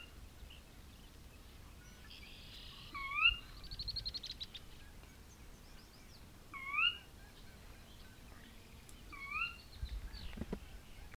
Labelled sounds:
Sora (Porzana carolina)
- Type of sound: call